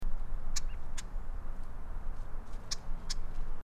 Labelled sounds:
Marsh Wren (Cistothorus palustris)
- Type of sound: call
- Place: Swan Lake, Victoria, Vancouver Island, BC, Canada
- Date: 2012-11-11 07:37